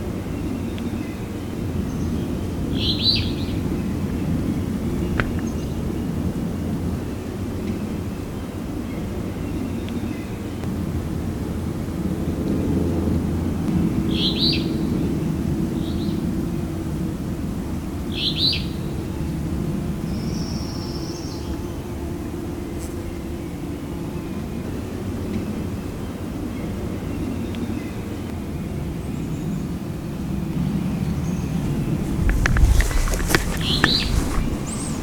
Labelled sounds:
Alder Flycatcher (Empidonax alnorum)
- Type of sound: song